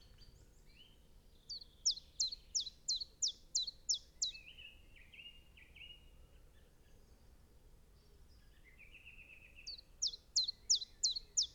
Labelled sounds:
Common Chiffchaff (Phylloscopus collybita)
- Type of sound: song
- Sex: male
- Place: Ryedale District (near Helperthorpe), North Yorkshire, England, United Kingdom
- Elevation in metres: 80
- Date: 2014-04-19 07:52